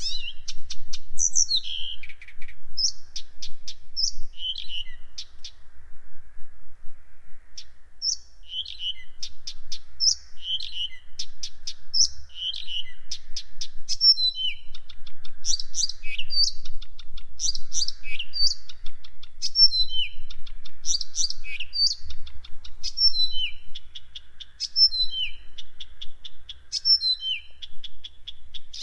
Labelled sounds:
Blyth's Reed Warbler (Acrocephalus dumetorum)